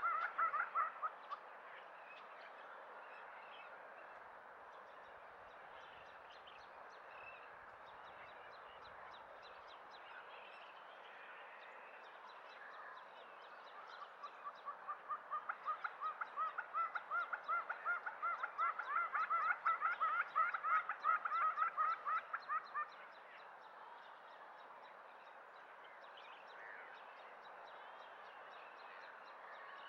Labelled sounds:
Western Red-billed Hornbill (Tockus kempi)
- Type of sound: song